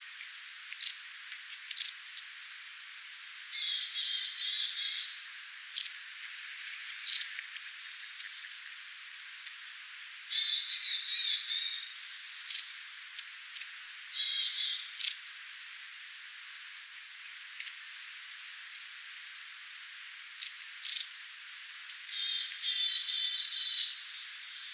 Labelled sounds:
Long-tailed Tit (Aegithalos caudatus)
- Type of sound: alarm call
- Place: Siebentischwald, Augsburg, Bavarian Swabia, Bavaria, Germany
- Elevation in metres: 500
- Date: 2014-10-25 09:00